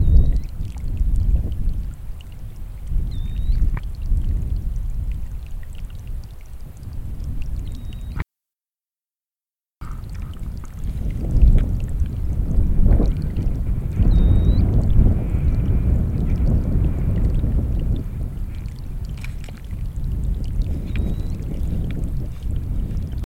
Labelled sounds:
Yellow-bridled Finch (Melanodera xanthogramma)
- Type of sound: call